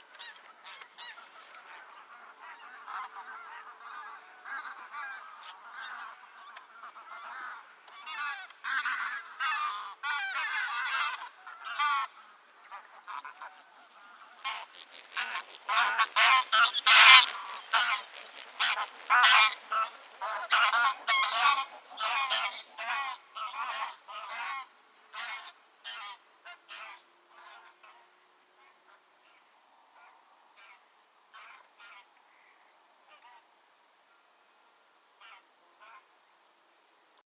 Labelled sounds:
Greylag Goose (Anser anser)